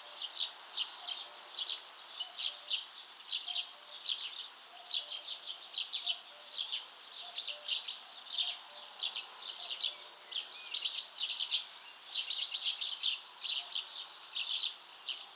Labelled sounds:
Eurasian Tree Sparrow (Passer montanus)